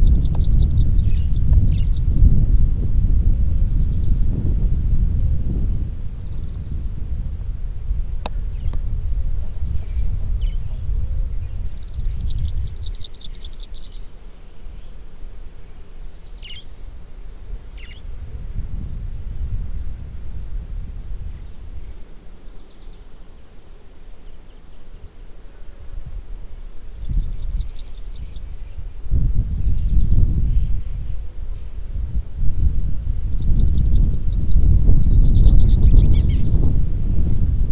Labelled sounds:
Greater Yellow Finch (Sicalis auriventris)
- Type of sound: song